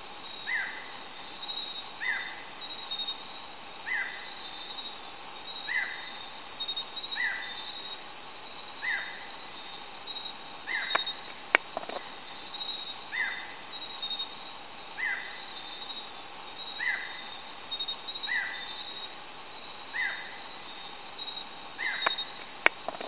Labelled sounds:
Barred Forest Falcon (Micrastur ruficollis)
- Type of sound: dawn song